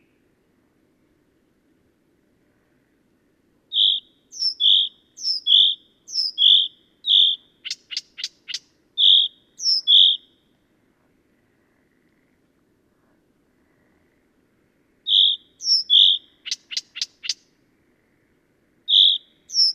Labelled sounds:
Blyth's Reed Warbler (Acrocephalus dumetorum)
- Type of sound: song